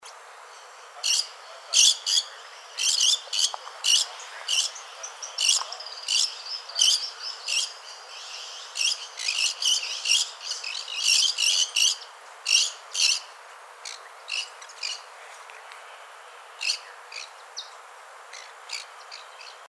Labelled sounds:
Green-cheeked Parakeet (Pyrrhura molinae)
- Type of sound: call
- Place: Chilon cattle tank, SW of Comarapa, Santa Cruz dept., Bolivia
- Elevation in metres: 1600
- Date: 2009-09-16 13:30
- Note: Calls from a small group in trees around cattle tank in dry deciduous woodland